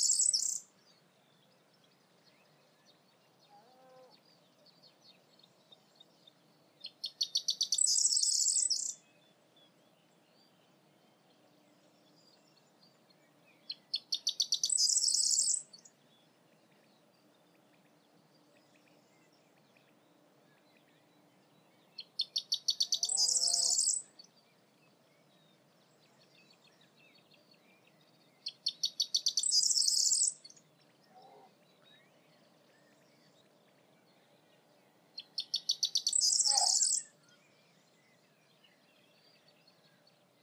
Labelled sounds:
Corn Bunting (Emberiza calandra)
- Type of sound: song